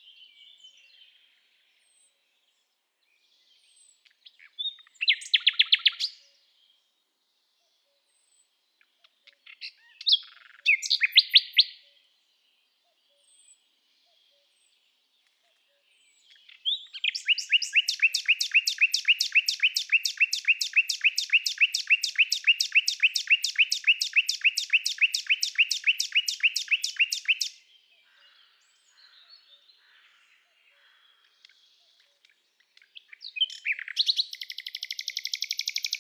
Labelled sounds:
Common Nightingale (Luscinia megarhynchos)
- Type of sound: song